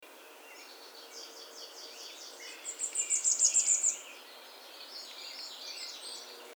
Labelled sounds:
Blackburnian Warbler (Setophaga fusca)
- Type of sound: twitter buzz
- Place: Elsen's Hill, DuPage County, Illinois, United States
- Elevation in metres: 240
- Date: 2018-05-22 06:53